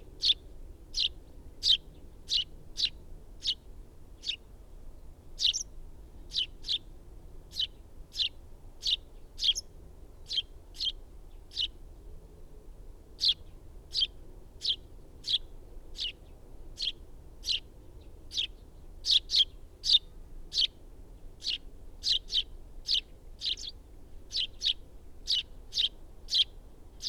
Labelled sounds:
Eurasian Tree Sparrow (Passer montanus)
- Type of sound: call